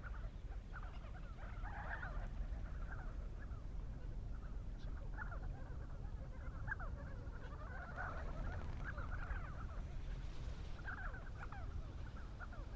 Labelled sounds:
Spotted Sandgrouse (Pterocles senegallus)
- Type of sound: call